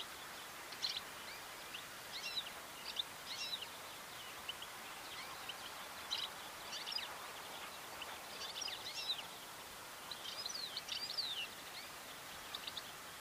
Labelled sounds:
European Goldfinch (Carduelis carduelis)
- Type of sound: call